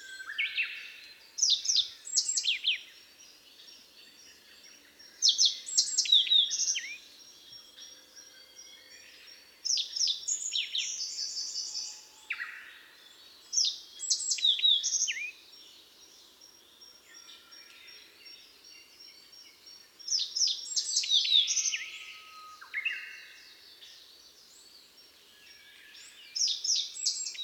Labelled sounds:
Yellow Bunting (Emberiza sulphurata)
- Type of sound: song